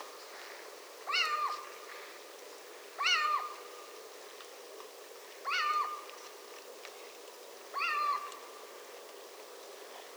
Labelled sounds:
Little Owl (Athene noctua)
- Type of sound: song
- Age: adult
- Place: Routot, mare Mande, France
- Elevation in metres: 130
- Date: 2022-04-14 00:19
- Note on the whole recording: Mare Mande, Routot (27) - In the wind